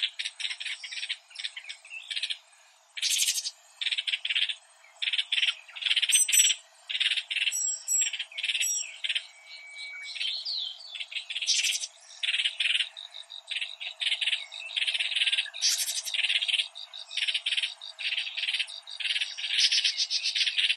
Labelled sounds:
Light-vented Bulbul (Pycnonotus sinensis)